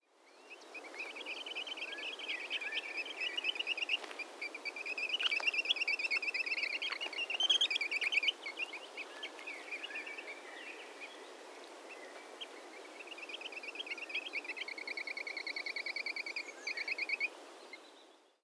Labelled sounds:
Wood Sandpiper (Tringa glareola)
- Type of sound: song
- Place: Gmina Wyry (near Wyry), Powiat mikołowski, śląskie, Poland
- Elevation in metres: 260
- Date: 2020-05-07 18:30
- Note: Ponds in the forest, high pass filter 3oo Hz 48 dB, ZOOM H1n